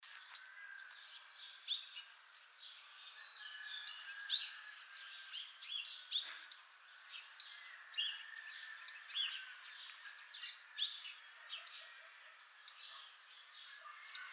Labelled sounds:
MacGillivray's Warbler (Geothlypis tolmiei)
- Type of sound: call
- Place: Alamos, Sonora, Mexico
- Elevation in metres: 300
- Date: 2016-03-26 06:42
- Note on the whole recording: adult male wintering; calling from inside a dense shrub in residential yard; best after 1:00